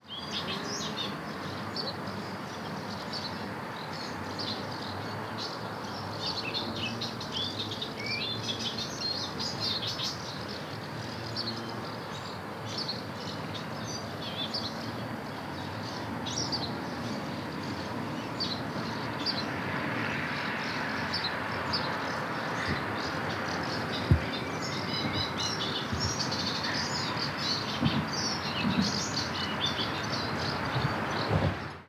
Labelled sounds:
Western Olivaceous Warbler (Iduna opaca)
- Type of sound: song
- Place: El Condado (near El Rocío), Huelva, Andalusia, Spain
- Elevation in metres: 0
- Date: 2022-07-02 07:09